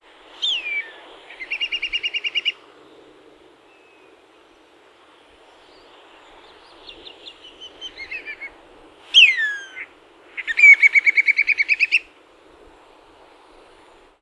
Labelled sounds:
Whistling Kite (Haliastur sphenurus)
- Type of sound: call, song
- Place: Fraser Island, Fraser Coast Regional, Queensland, Australia
- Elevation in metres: 10
- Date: 2016-12-21 07:00
- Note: Two birds present. Some filtering used to reduce ocean noise